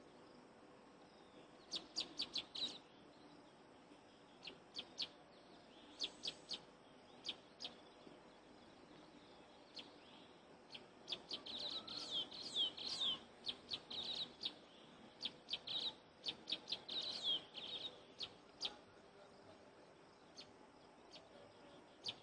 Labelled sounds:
Baya Weaver (Ploceus philippinus)
- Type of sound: song
- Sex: male
- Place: BTPS-DEEPNAGAR-500 MW TURBINE/400KV YARD ROAD:, India
- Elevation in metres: 200
- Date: 2016-10-05